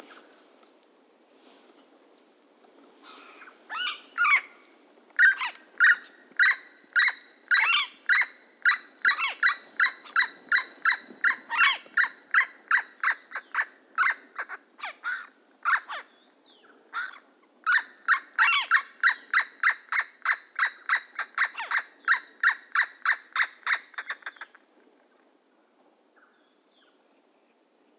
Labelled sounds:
Spot-winged Falconet (Spiziapteryx circumcincta)
- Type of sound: call, duet, song
- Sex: female, male
- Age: adult
- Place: Estancia Perforacion, Santa Cruz dept., Bolivia
- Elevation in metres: 480
- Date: 2021-07-01 08:47
- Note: after playback they started to sing